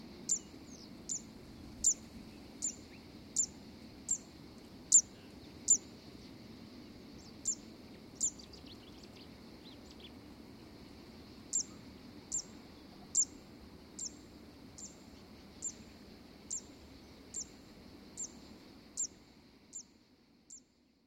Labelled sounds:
Zitting Cisticola (Cisticola juncidis)
- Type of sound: song
- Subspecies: cisticola
- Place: Baisse de cinq cent Francs, Camargue (Bouches du Rhône), France
- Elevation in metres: 0
- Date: 2017-06-24 09:30
- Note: Chant d'abord émis depuis le haut d'un buisson, puis en vol